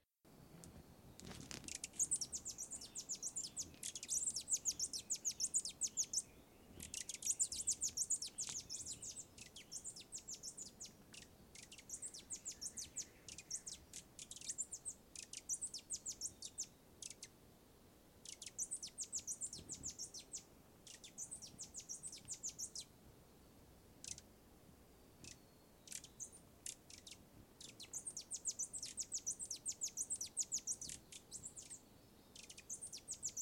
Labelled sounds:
Tyrian Metaltail (Metallura tyrianthina)
- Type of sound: song
- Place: SFF Iguaque, Chiquiza, Boyacá, Colombia
- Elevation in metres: 2700
- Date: 1998-02-25